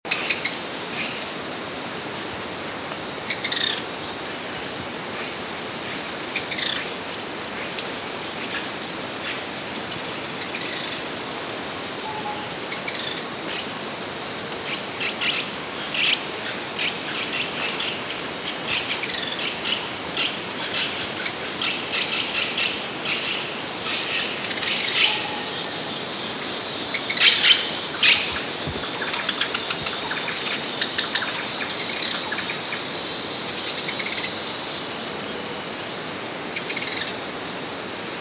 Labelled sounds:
Black-and-white Tody-Flycatcher (Poecilotriccus capitalis)
- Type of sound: call
- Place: Serra dos Carajás, PA, Brazil
- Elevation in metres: 215
- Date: 2008-08-09
- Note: At road to 'Pojuca', taking left from road to 'Salobo'